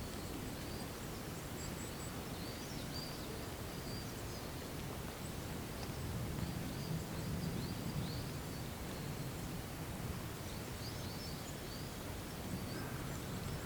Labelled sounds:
Black Woodpecker (Dryocopus martius)